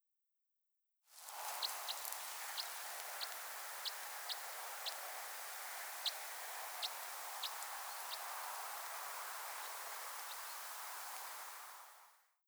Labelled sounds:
Red Crossbill (Loxia curvirostra)
- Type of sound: flight call
- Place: Thetford Warren, Norfolk, England, United Kingdom
- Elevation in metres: 50
- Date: 2020-11-07 12:58